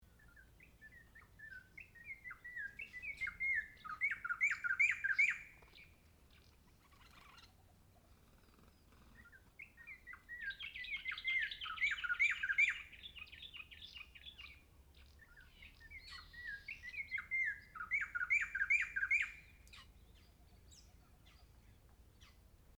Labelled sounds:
White-browed Robin-Chat (Cossypha heuglini)
- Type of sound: song
- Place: Caprivi, Namibia
- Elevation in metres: 950
- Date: 2015-05-25 07:00